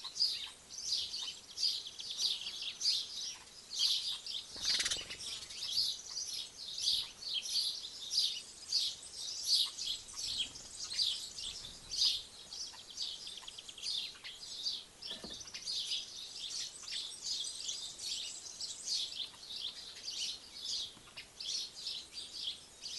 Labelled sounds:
House Sparrow (Passer domesticus)